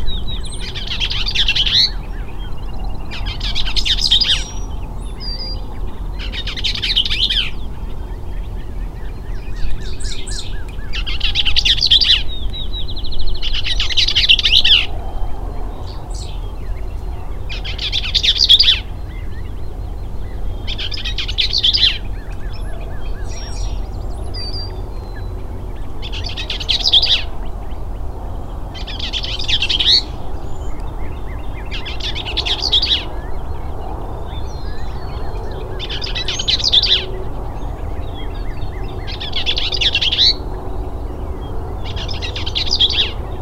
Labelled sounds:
Bell's Vireo (Vireo bellii)
- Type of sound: song